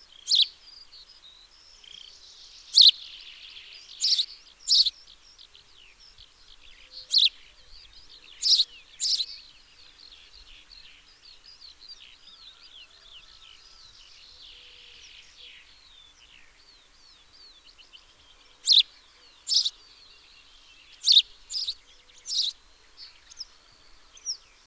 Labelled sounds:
House Sparrow (Passer domesticus)
- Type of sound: song